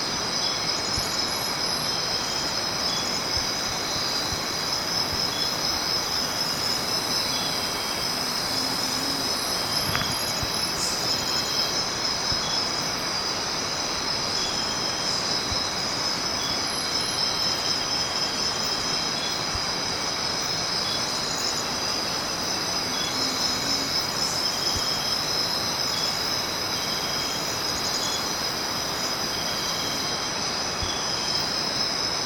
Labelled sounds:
Nocturnal Curassow (Nothocrax urumutum)
- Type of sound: song